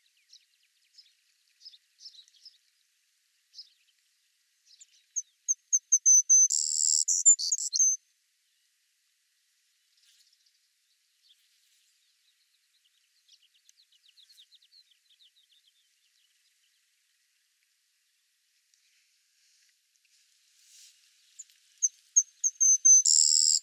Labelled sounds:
Savannah Sparrow (Passerculus sandwichensis)
- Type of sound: song